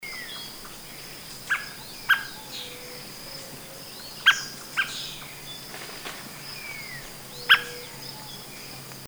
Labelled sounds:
White-tailed Cotinga (Xipholena lamellipennis)
- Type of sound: chamado
- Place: Trilha Mata da Lagoa - Carajás, Parauapebas-PA, Pará, Brazil
- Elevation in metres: 680
- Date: 2017-05-14 08:50
- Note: habitat:Amazônia - Centro Xingu; recorder:Sony PCM-M10; microphone:Sennheiser ME-066; volume setting:7.; weather:Ensolarado